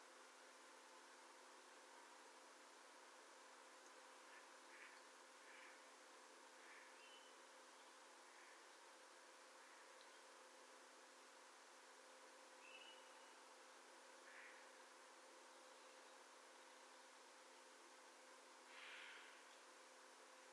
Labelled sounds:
Eurasian Stone-curlew (Burhinus oedicnemus)
- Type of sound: nocturnal flight call
- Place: Sandwich, Kent, England, United Kingdom
- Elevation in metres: 0
- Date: 2021-03-30 03:25